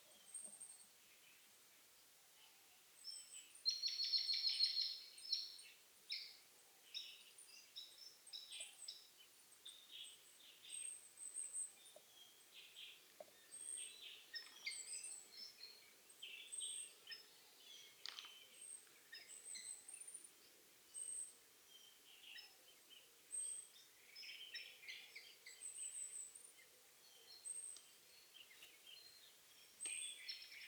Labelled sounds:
Goldcrest (Regulus regulus)
- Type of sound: call